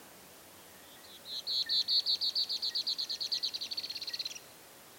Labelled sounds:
Many-striped Canastero (Asthenes flammulata)
- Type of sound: song
- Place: Belén, Boyacá, Colombia
- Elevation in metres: 3900
- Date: 2019-03-19 06:40